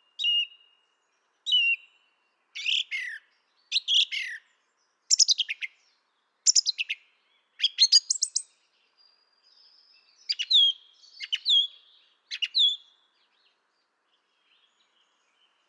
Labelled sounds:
Song Thrush (Turdus philomelos)
- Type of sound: song